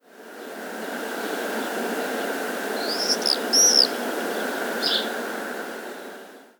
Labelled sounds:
Common Swift (Apus apus)
- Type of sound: flight call
- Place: Tychy Hetmańska (near Tychy), Tychy, śląskie, Poland
- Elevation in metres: 260
- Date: 2019-06-12 04:40
- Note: Urban area, high pass filter 400 Hz, 36 dB, ZOOM H1